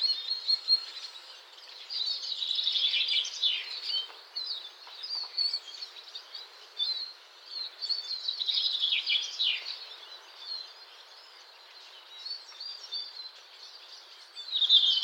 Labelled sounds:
Eurasian Siskin (Spinus spinus)